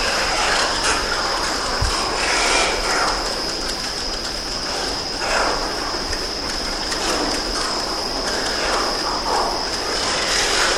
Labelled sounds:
Oilbird (Steatornis caripensis)
- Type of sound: Calls in the cave